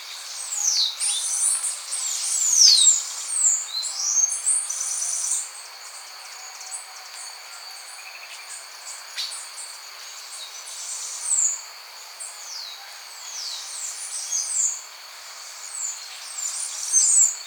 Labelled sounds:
Bananaquit (Coereba flaveola)
- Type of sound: song